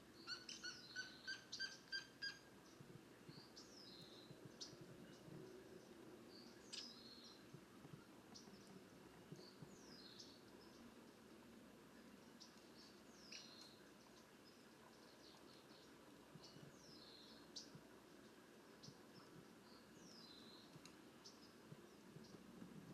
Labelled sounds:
Ladder-backed Woodpecker (Dryobates scalaris)